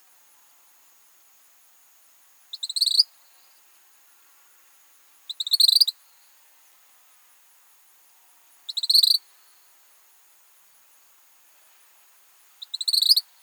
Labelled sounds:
Grey Kingbird (Tyrannus dominicensis)